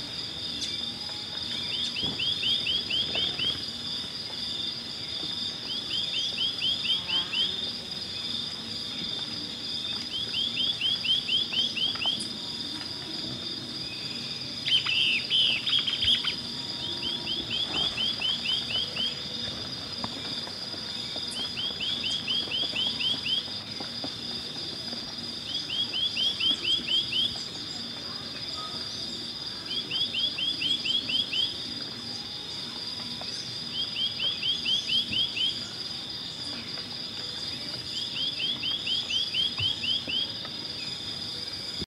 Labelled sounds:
Olivaceous Greenlet (Hylophilus olivaceus)
- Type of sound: song